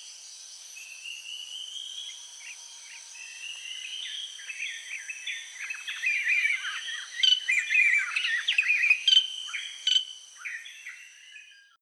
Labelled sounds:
Greater Racket-tailed Drongo (Dicrurus paradiseus)
- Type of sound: call